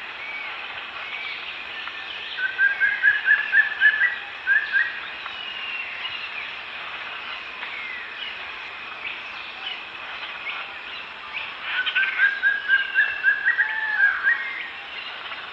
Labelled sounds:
Wing-barred Piprites (Piprites chloris)
- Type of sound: song